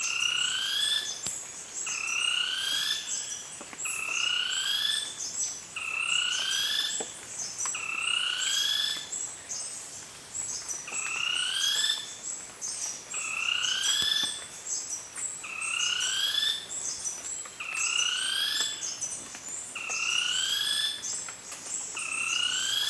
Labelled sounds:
Spillmann's Tapaculo (Scytalopus spillmanni)
- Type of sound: subsong